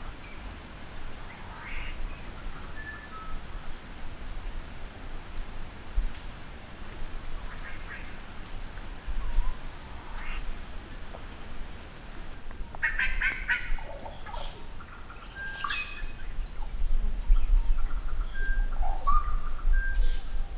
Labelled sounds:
Yellow-rumped Cacique (Cacicus cela)
- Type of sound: song